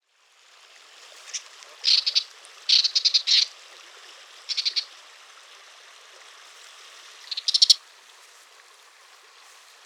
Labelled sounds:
Isabelline Shrike (Lanius isabellinus)
- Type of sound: call, flight call
- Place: Tugrug, Mankhan, Khovd, Mongolia
- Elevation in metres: 1300
- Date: 2022-08-26 09:00